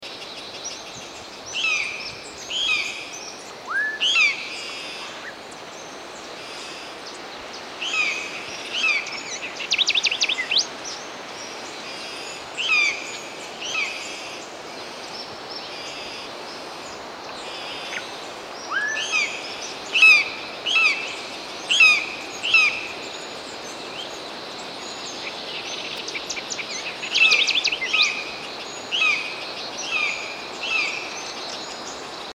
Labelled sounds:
Brown Jay (Psilorhinus morio)
- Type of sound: call
- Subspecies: morio
- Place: Arenal Observatory Lodge, Fortuna, Costa Rica
- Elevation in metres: 750
- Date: 2019-07-16 08:00